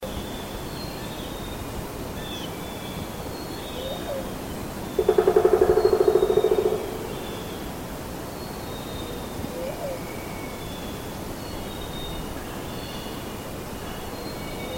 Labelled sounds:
Pileated Woodpecker (Dryocopus pileatus)
- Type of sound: drumming
- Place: Brinton Brook Sanctuary, Croton, New York, United States
- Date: 2013-05-04 09:00